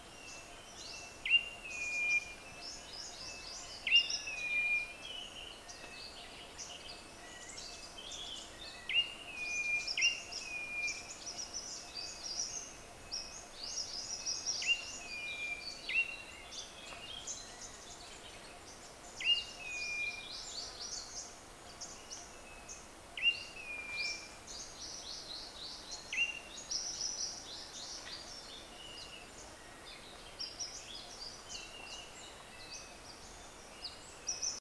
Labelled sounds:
White-eared Tailorbird (Orthotomus cinereiceps)
- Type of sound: song